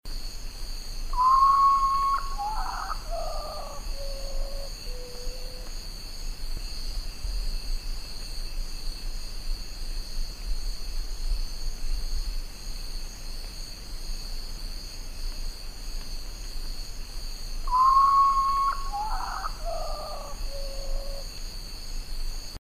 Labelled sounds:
Common Potoo (Nyctibius griseus)
- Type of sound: song
- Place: Mata Sapucaia, Wanderlândia, Tocantins, Brazil
- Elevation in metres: 260
- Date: 2011-05-14 19:00